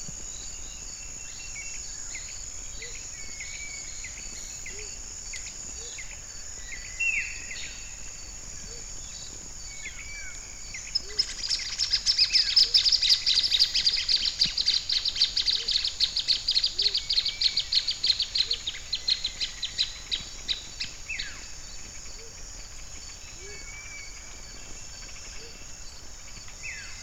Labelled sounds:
Plain Thornbird (Phacellodomus inornatus)
- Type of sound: song